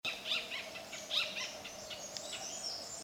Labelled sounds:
Crested Treeswift (Hemiprocne coronata)
- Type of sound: call
- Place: Netravali WLS, India
- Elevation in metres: 380
- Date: 2016-11-25 11:00